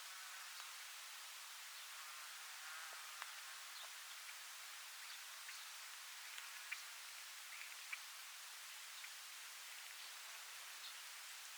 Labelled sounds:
Grey Thrasher (Toxostoma cinereum)
- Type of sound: song